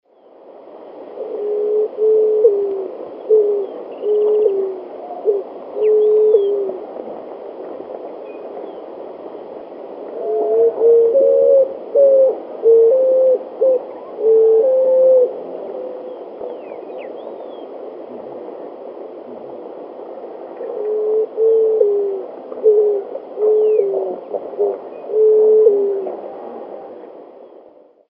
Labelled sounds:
West Peruvian Dove (Zenaida meloda)
- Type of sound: song
- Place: Valle del rio Lluta, XV Region, Chile
- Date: 2005-11-22